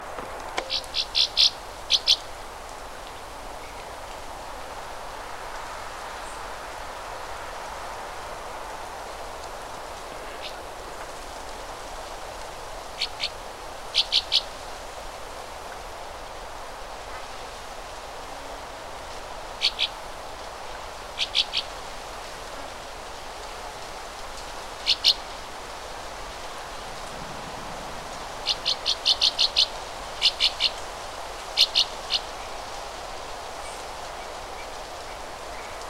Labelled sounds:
Northern Rough-winged Swallow (Stelgidopteryx serripennis)
- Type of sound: call
- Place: Volcán del Fuego, Jalisco, Mexico
- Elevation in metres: 1200
- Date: 2002-03-25 16:00
- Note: ID certainty 100%. (Archiv. tape 141 side B track 32 seq. A)